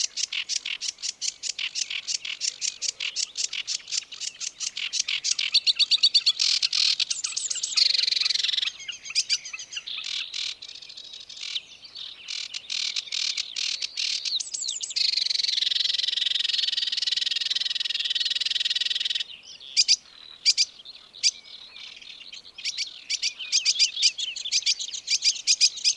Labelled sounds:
Sedge Warbler (Acrocephalus schoenobaenus)
- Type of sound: song